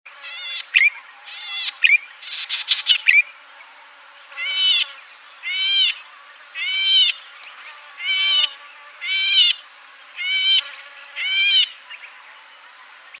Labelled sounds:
Golden-headed Cisticola (Cisticola exilis)
- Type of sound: call
- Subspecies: equicaudatus
- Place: Khao Yai National Park, observation tower, Thailand
- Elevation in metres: 750
- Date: 2012-04-05